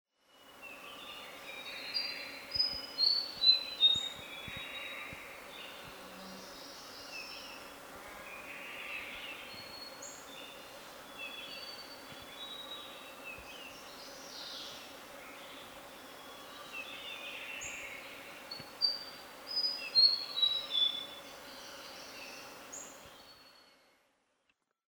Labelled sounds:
White-throated Fantail (Rhipidura albicollis)
- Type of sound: song
- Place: Baihualing, Gaoligong Shan, Yunnan, China
- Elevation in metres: 2230
- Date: 2008-05-24 10:10